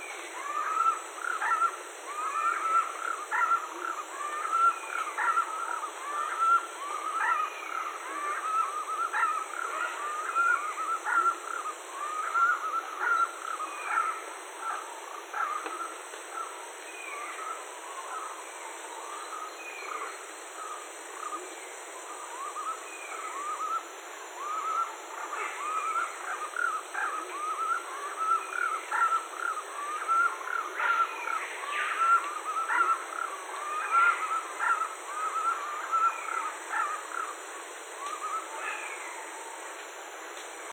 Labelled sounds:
Collared Puffbird (Bucco capensis)
- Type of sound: song